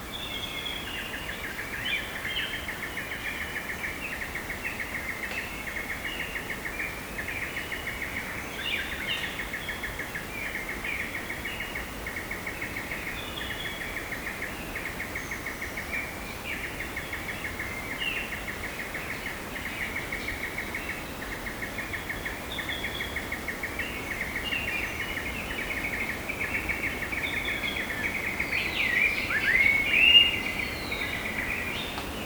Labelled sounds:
Moustached Tinkerbird (Pogoniulus leucomystax)
- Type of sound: call, song
- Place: Ndundulu, Udzungwa Mts, Iringa Region, Tanzania
- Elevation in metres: 1720
- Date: 1991-08-05 06:28
- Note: ID changed to MG tinkerbird - Thanks to Alex Kirschel for fruitful discussion on the complex of leucomystax and bilineatus